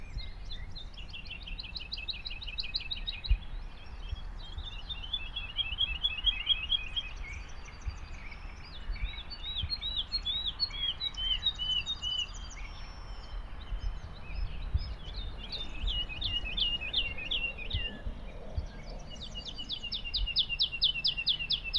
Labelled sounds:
Woodlark (Lullula arborea)
- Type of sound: song
- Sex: male
- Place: Gmina Rydzyna (near Nowa Wieś), leszczyński, wielkopolskie, Poland
- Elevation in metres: 110
- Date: 2020-05-28 17:30